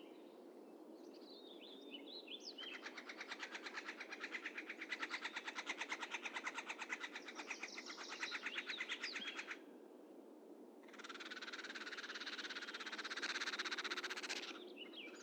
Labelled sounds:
Williamson's Sapsucker (Sphyrapicus thyroideus)